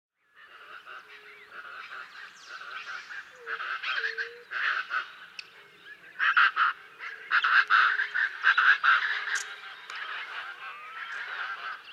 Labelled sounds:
Chaco Chachalaca (Ortalis canicollis)
- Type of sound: song
- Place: Taco Pozo, Chaco, Argentina
- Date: 2013-10-22 07:00